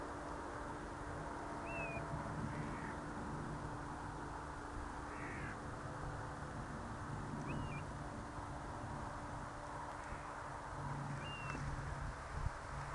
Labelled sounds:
European Golden Plover (Pluvialis apricaria)
- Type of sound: flight call
- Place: Hochfläche östlich Hochdorf an der Enz bei Ludwigsburg, Baden-Württemberg, Germany
- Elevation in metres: 340
- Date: 2017-09-20 11:00
- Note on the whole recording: Calls during migration